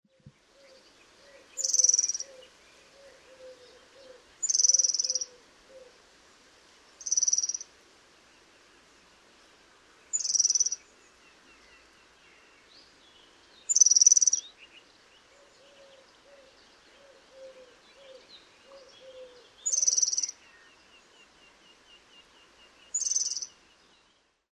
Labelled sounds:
European Serin (Serinus serinus)
- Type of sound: call
- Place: Gmina Białowieża (near Białowieża), hajnowski, podlaskie, Poland
- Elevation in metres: 150
- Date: 2018-05-11 09:30